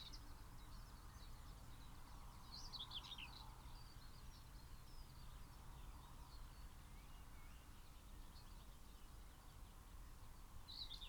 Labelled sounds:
Common Whitethroat (Curruca communis)
- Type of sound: song